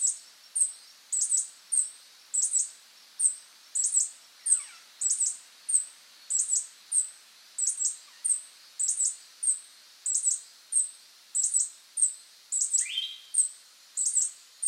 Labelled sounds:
Great-billed Hermit (Phaethornis malaris)
- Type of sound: song